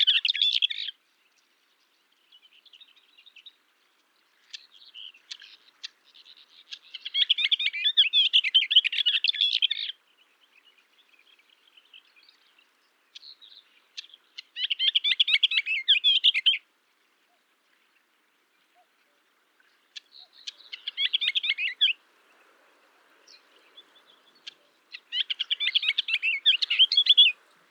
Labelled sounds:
Booted Warbler (Iduna caligata)